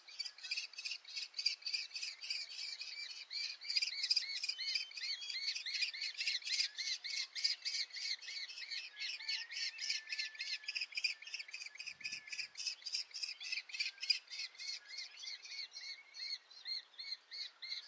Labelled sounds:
Red-necked Falcon (Falco chicquera)
- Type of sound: begging call